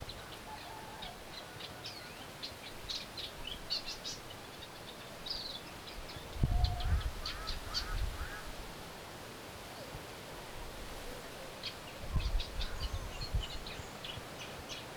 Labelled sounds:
African Reed Warbler (Acrocephalus baeticatus)
- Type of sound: song
- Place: Kingolwira, Morogoro, Tanzania
- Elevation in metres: 500
- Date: 2012-08-04 11:30